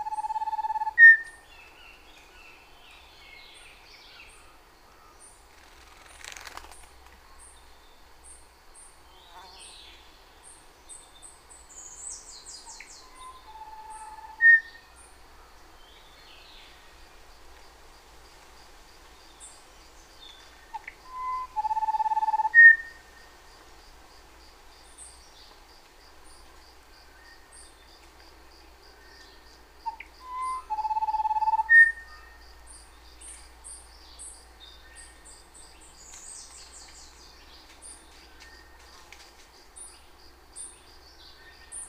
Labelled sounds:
Rufous-and-white Wren (Thryophilus rufalbus)
- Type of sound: song